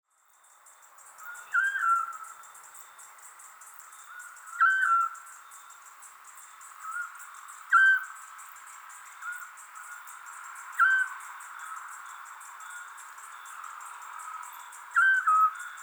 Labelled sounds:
Eurasian Scops Owl (Otus scops)
- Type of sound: song
- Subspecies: scops
- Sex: male
- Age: adult
- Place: Okrug Gornji, Općina Okrug, Splitsko-dalmatinska županija, Croatia
- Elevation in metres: 40
- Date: 2023-08-19 00:00